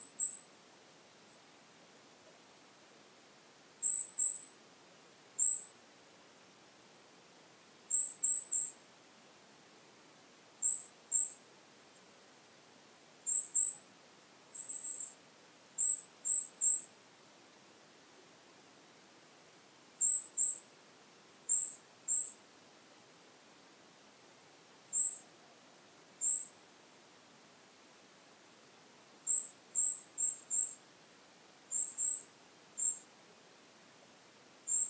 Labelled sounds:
Goldcrest (Regulus regulus)
- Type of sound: call